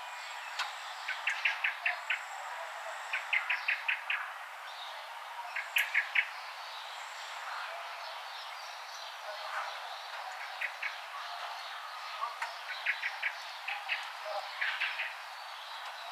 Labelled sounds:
Common Blackbird (Turdus merula)
- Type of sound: alarm call